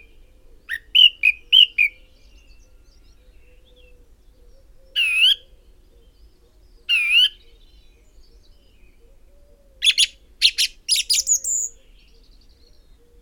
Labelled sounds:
Song Thrush (Turdus philomelos)
- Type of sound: song